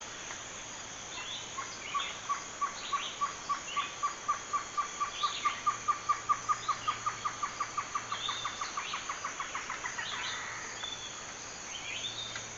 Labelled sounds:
Great Antshrike (Taraba major)
- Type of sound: song
- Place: Puerto Ajacucho, Venezuela
- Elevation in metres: 160
- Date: 2011-03-24 07:00